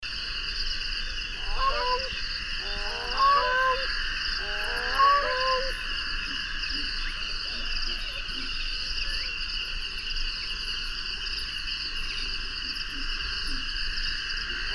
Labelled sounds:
Grey Crowned Crane (Balearica regulorum)
- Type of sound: call
- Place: Rwakobo Lodge, Uganda
- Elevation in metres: 1300
- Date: 2020-03-02 06:00